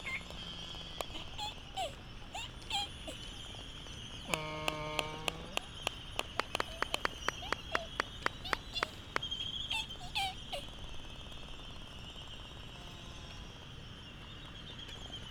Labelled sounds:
Laysan Albatross (Phoebastria immutabilis)
- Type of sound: call